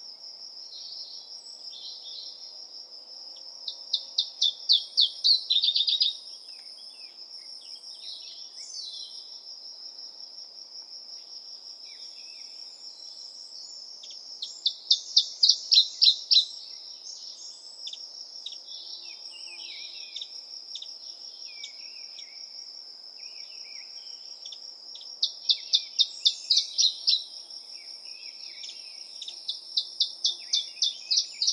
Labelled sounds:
Iberian Chiffchaff (Phylloscopus ibericus)